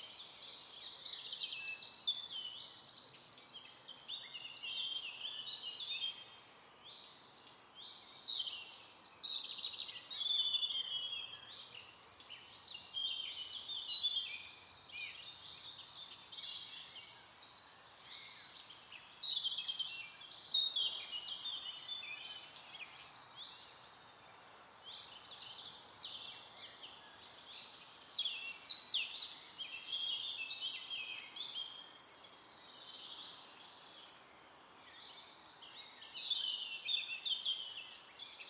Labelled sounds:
Collared Flycatcher (Ficedula albicollis)